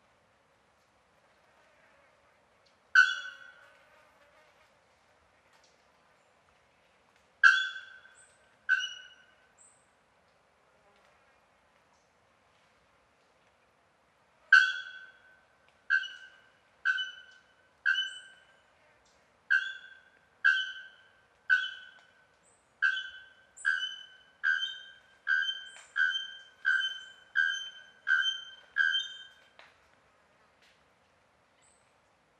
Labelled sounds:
Bare-throated Bellbird (Procnias nudicollis)
- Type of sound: song